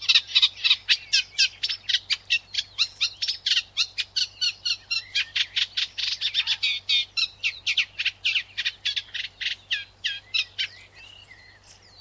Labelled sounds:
Eurasian Reed Warbler (Acrocephalus scirpaceus)
- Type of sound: song